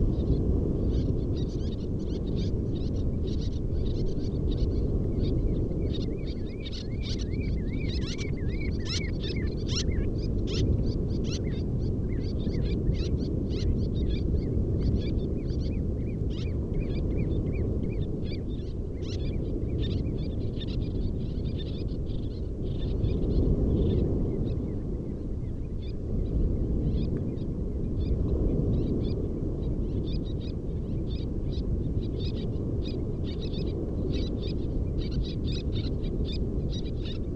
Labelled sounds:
Little Tern (Sternula albifrons)
- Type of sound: call